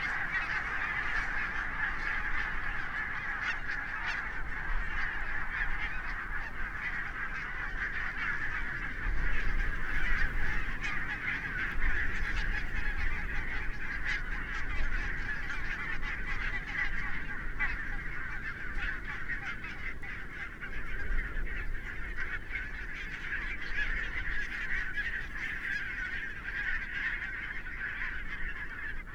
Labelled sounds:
Barnacle Goose (Branta leucopsis)